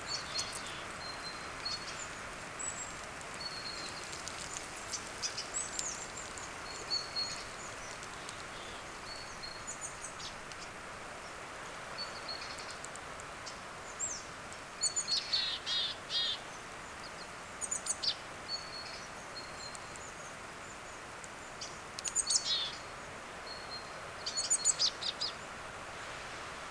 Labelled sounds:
Grey-headed Chickadee (Poecile cinctus)
- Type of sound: alarm call